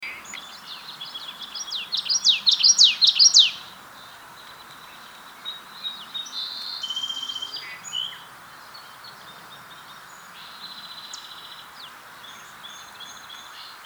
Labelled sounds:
Common Yellowthroat (Geothlypis trichas)
- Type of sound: song
- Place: San Joquin Wildlife Sanctuary, Irvine, Orange County, California, United States
- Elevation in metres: 10
- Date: 2015-05-17 10:40